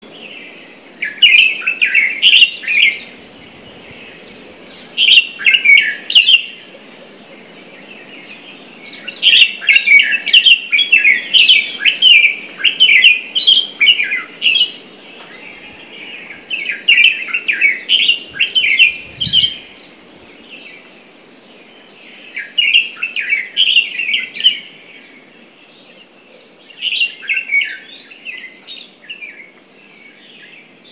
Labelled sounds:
Red-whiskered Bulbul (Pycnonotus jocosus)
- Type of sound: song
- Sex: male
- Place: Curepipe, Plaines Wilhems, Mauritius
- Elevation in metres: 600
- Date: 2014-12-09 08:00